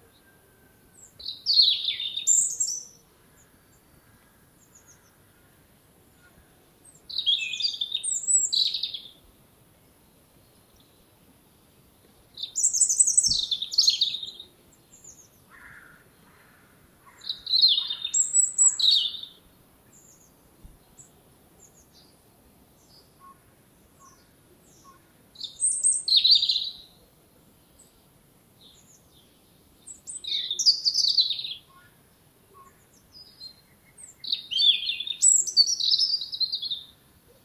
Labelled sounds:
European Robin (Erithacus rubecula)
- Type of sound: song